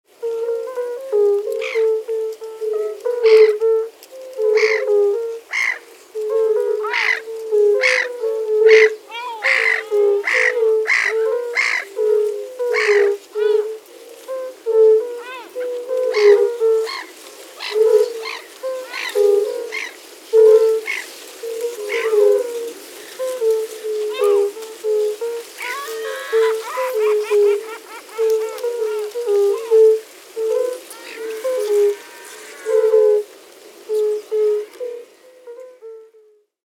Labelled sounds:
Black-headed Gull (Chroicocephalus ridibundus)
- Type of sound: song
- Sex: male
- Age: adult
- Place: powiat grodziski, Mazowieckie, Poland
- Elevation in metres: 110
- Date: 2021-04-25 11:00